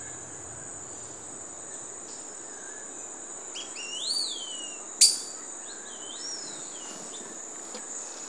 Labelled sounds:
Red-capped Manakin (Ceratopipra mentalis)
- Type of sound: song
- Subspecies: ignifera
- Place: Puntarenas, Costa Rica
- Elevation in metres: 260
- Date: 2019-07-25 16:45